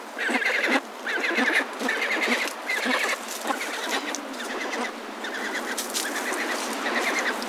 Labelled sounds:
Weka (Gallirallus australis)
- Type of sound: begging call
- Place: Abel Tasman National Park, Tasman District, Tasman, New Zealand
- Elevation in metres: 10
- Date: 2014-01-02 18:00